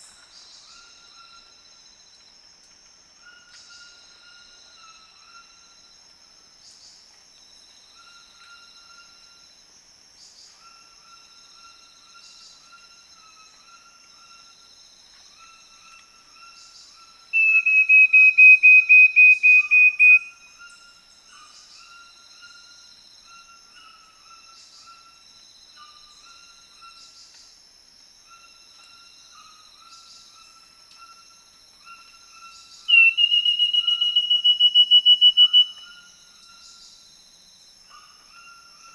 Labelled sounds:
Wing-banded Wren (Microcerculus bambla)
- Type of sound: song